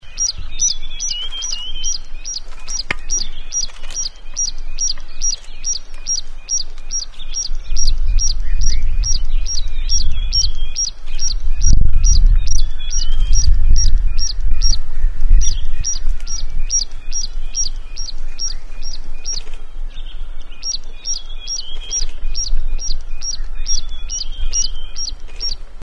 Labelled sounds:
Black-throated Prinia (Prinia atrogularis)
- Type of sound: song
- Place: Eaglenest Wildlife Sanctuary, Arunachal Pradesh, India
- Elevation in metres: 2100
- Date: 2011-04-17 10:00
- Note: This is Black-throated Prinia